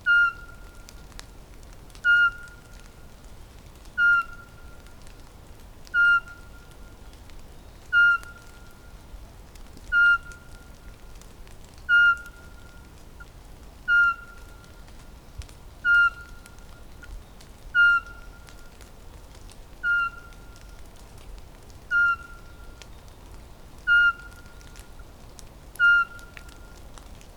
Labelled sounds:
Eurasian Pygmy Owl (Glaucidium passerinum)
- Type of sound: song